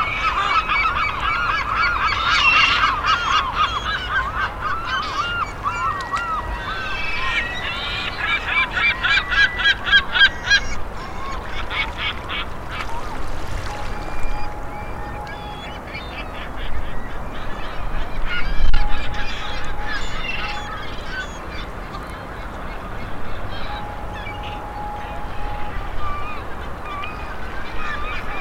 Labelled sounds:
California Gull (Larus californicus)
- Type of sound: call